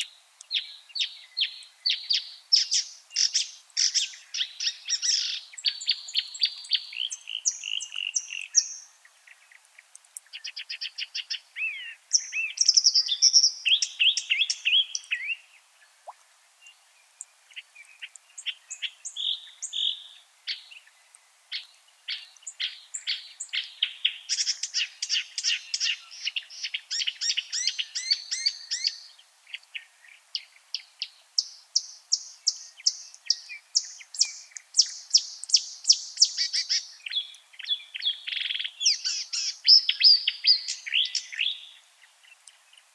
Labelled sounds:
Marsh Warbler (Acrocephalus palustris)
- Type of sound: song